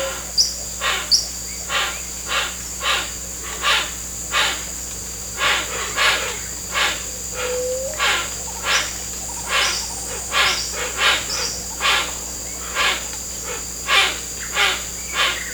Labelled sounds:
Hoatzin (Opisthocomus hoazin)